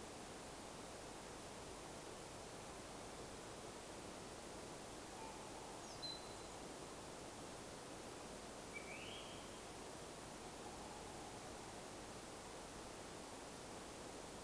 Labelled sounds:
Tawny Owl (Strix aluco)
- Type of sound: song